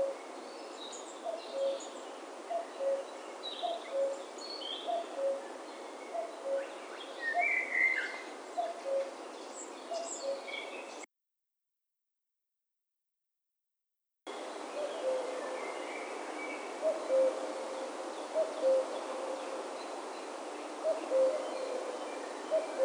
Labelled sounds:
Common Cuckoo (Cuculus canorus)
- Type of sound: song